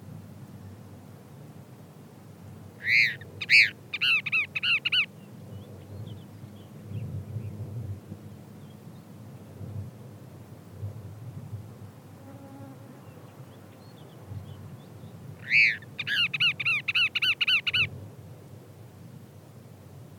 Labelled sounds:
Cassin's Kingbird (Tyrannus vociferans)
- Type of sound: song